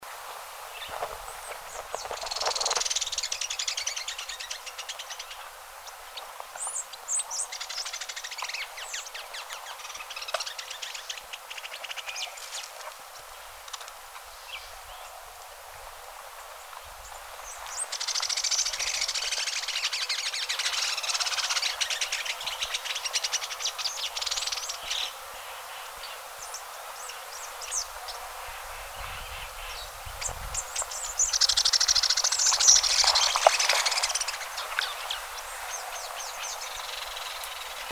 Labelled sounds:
White-throated Towhee (Melozone albicollis)
- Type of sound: duet
- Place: Oaxaca, Teotitlan de Valle, Mexico
- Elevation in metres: 1900
- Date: 2009-01-27 09:45
- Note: Natural duet chatters from pair. In dry Quercus scrub